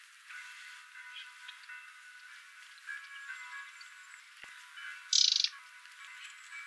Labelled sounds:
Moltoni's Warbler (Curruca subalpina)
- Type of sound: call
- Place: Isola del Giglio (near Giglio Castello), Provincia di Grosseto, Toscana, Italy
- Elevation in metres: 400
- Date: 2017-05-17 17:30